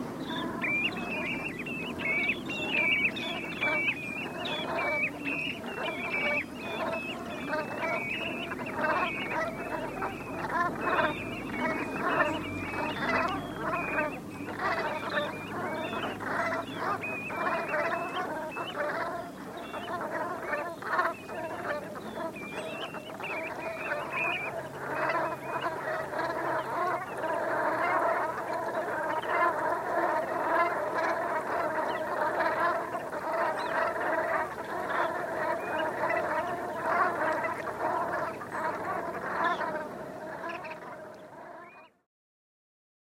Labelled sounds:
Brant Goose (Branta bernicla)
- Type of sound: call